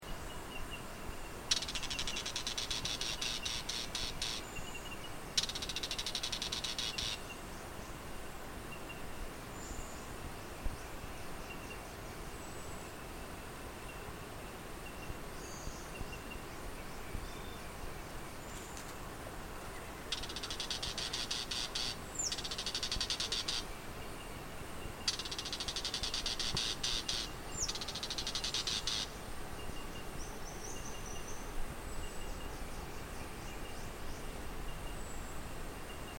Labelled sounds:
Fraser's Forest Flycatcher (Fraseria ocreata)
- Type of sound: alarm call
- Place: Cavalla River, Grand Gedeh, Liberia
- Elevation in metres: 240
- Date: 2013-02-14 08:10